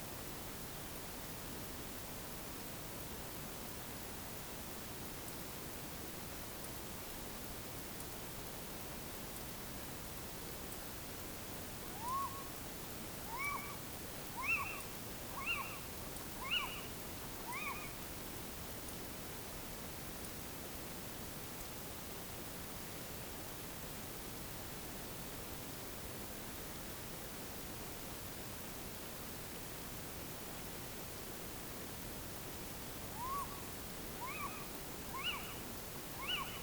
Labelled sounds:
Little Owl (Athene noctua)